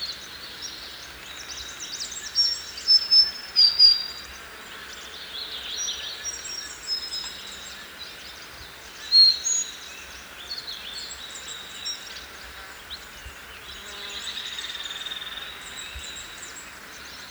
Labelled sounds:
Large-billed Leaf Warbler (Phylloscopus magnirostris)